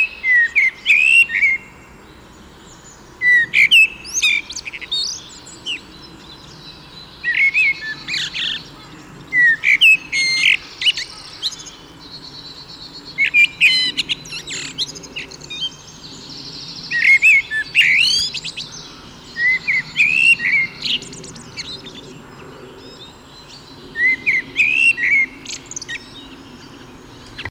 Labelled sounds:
Common Blackbird (Turdus merula)
- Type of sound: song